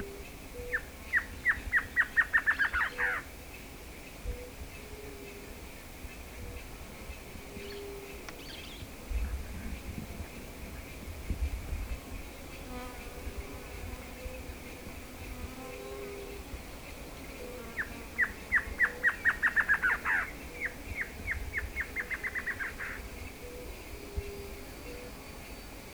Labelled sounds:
Silvery-cheeked Antshrike (Sakesphorus cristatus)
- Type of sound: song